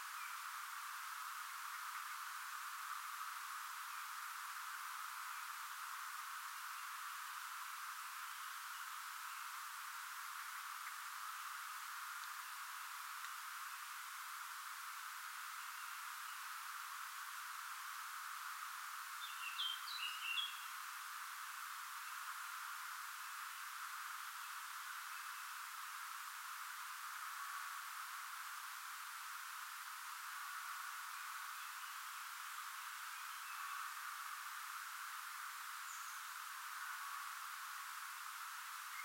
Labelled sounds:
Eurasian Blackcap (Sylvia atricapilla)
- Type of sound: song